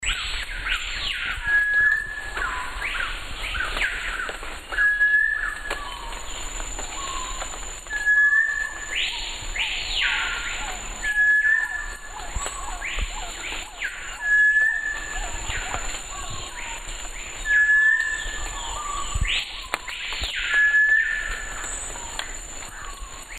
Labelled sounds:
Cinereous Tinamou (Crypturellus cinereus)
- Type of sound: song
- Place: Porto Velho, Rondônia, Brazil
- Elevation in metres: 100
- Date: 2011-10-11 07:30